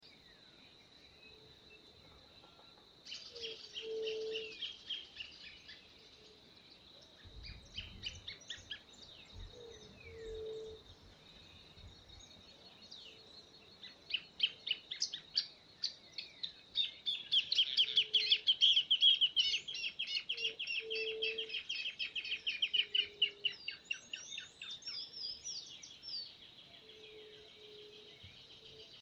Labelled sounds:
Greater Thornbird (Phacellodomus ruber)
- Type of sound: song
- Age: adult
- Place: Diamante, Entre Ríos, Argentina
- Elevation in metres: 10
- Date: 2018-10-14 07:00